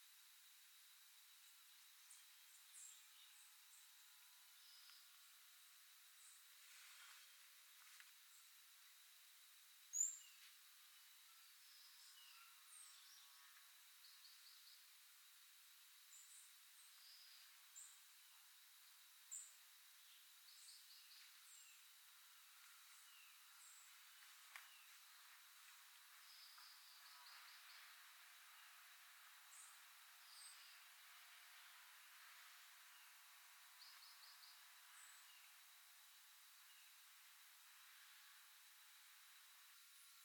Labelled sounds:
Orange-breasted Fruiteater (Pipreola jucunda)
- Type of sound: call